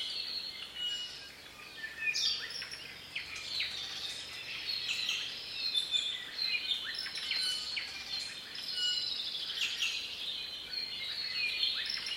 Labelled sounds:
Hawaii Creeper (Loxops mana)